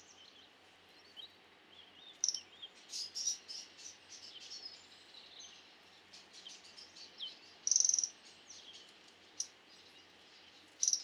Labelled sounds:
Red-breasted Flycatcher (Ficedula parva)
- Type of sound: call